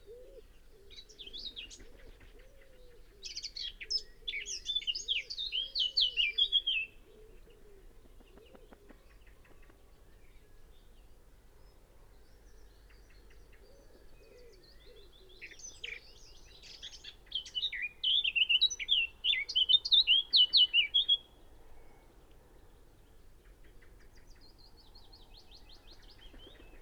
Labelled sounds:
Eurasian Blackcap (Sylvia atricapilla)
- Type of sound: song